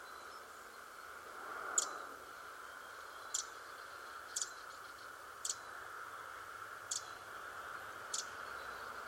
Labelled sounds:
Eurasian Wren (Troglodytes troglodytes)
- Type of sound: call
- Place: Hyères, Var, Provence-Alpes-Côte d'Azur, France
- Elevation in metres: 0
- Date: 2017-11-03 10:30